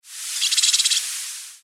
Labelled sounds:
Black-crested Finch (Lophospingus pusillus)
- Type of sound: song
- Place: San Jose de Las Salinas, Tulumba, Cordoba, Argentina
- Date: 2007-03-06